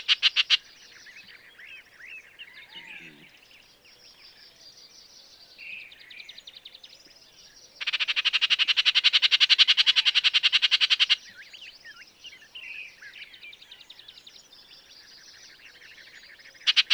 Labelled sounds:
Bullock's Oriole (Icterus bullockii)